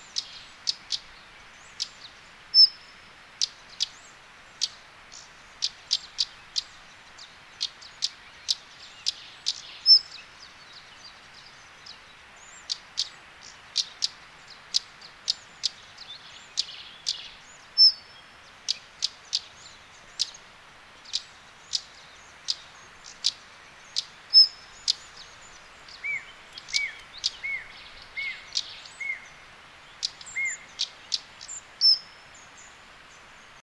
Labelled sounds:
African Stonechat (Saxicola torquatus)